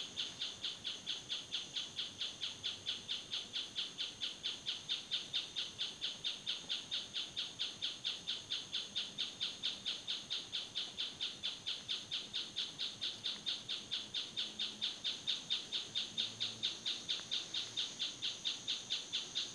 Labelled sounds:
Magdalena Tapaculo (Scytalopus rodriguezi)
- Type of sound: song